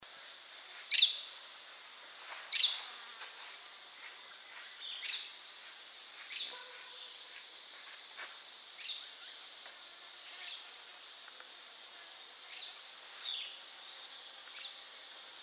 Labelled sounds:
Rufous-throated Sapphire (Hylocharis sapphirina)
- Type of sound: song
- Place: RPPN Estação Veracel, Porto Seguro, Bahia, Brazil
- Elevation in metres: 90
- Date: 2013-01-29 07:00
- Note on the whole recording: Natural vocalizations from a male perched about 7m up in white sand forest (tree's canopy about 12m high). Perch was a cluster of dead sticks under canopy beside road. Bill opened wide with each vocalization. Bret Whitney recording simultaneously